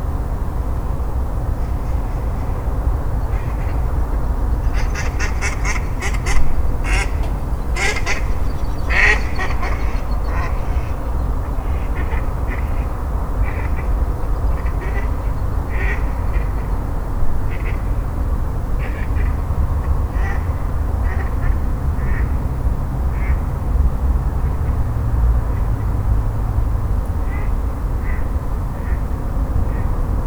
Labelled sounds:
Mallard (Anas platyrhynchos)
- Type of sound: flight call
- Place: Dziki Park Angielski na Gocławiu (near Warszawa), Warszawa, Mazowieckie, Poland
- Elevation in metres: 80
- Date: 2024-04-07 02:00
- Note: Night, town park, 700m from the Vistula River